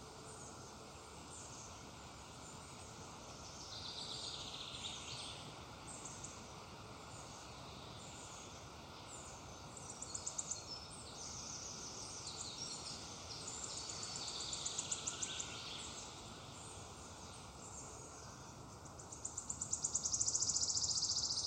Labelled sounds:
Wood Warbler (Phylloscopus sibilatrix)
- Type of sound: song